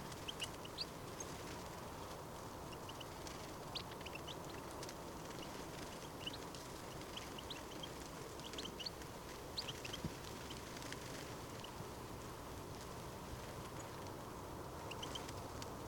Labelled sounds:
European Goldfinch (Carduelis carduelis)
- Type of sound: call